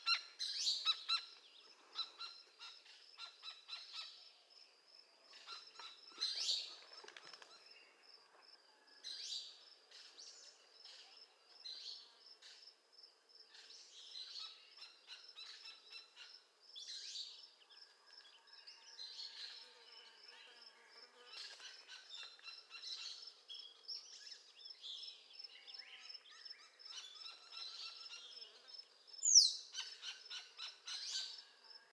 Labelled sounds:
Rose-throated Becard (Pachyramphus aglaiae)
- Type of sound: call